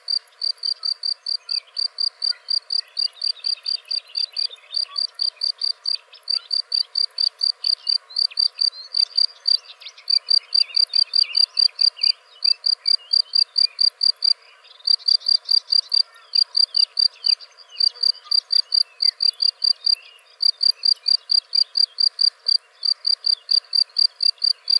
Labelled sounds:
Field Cricket (Gryllus campestris)
- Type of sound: song